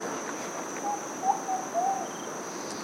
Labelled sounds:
Short-billed Pigeon (Patagioenas nigrirostris)
- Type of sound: song
- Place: Kakintú, Chiriqui, Panama
- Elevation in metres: 1100
- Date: 2012-08-23 09:30